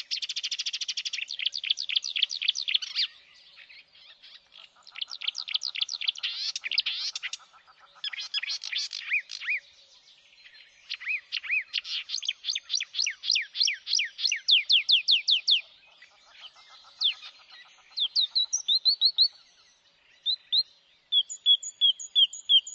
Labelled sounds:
Marsh Warbler (Acrocephalus palustris)
- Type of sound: song